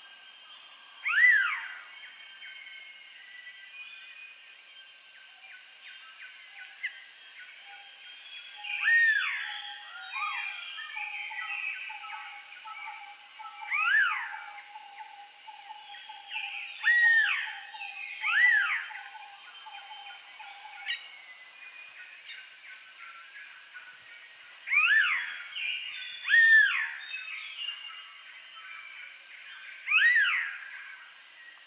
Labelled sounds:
Banded Broadbill (Eurylaimus javanicus)